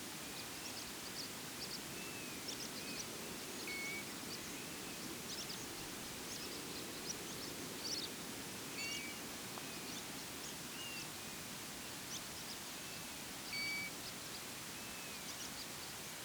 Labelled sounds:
Meadow Pipit (Anthus pratensis)